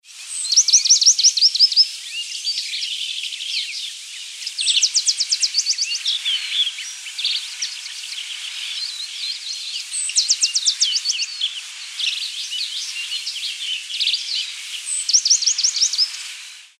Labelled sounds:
Chaco Sparrow (Rhynchospiza strigiceps)
- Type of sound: song
- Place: Villa General Belgrano, Cordoba, Argentina
- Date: 2002-12-29